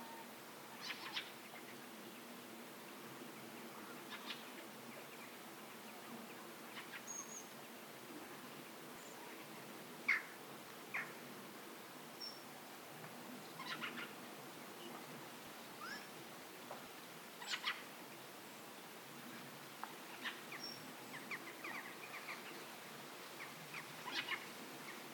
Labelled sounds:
Fieldfare (Turdus pilaris)